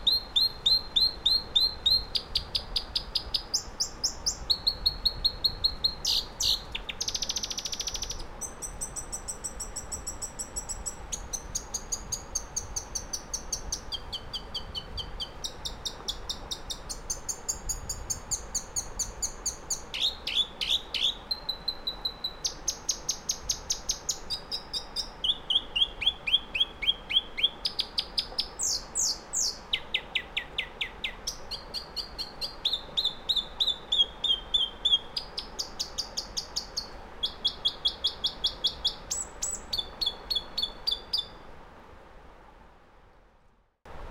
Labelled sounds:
South Island Robin (Petroica australis)
- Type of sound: song